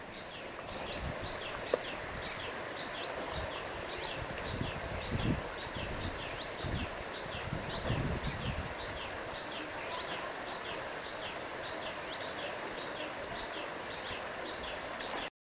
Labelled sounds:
Common Tailorbird (Orthotomus sutorius)
- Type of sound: call
- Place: Durgapur, Bardhaman, West Bengal, India
- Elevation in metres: 80
- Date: 2013-02-23 14:00